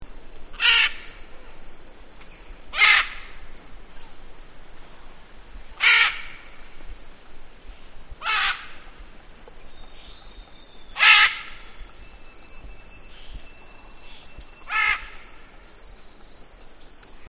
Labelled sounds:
Blue-and-yellow Macaw (Ara ararauna)
- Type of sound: flight call
- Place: Manu Learning Center, Madre de Dios, Peru
- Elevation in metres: 500
- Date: 2011-06-03 06:25
- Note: overflying birds